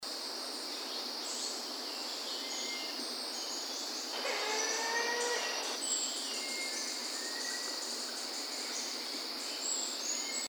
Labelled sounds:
Brahminy Kite (Haliastur indus)
- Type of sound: call
- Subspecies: intermedius
- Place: Nug-As Forest, Alcoy, Cebu, Central Visayas, Philippines
- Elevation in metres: 750
- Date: 2020-03-04 09:30